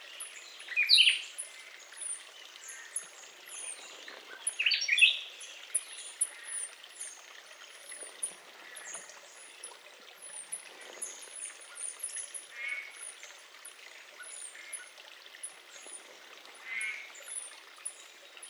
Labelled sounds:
Grey-breasted Wood Wren (Henicorhina leucophrys)
- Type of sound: song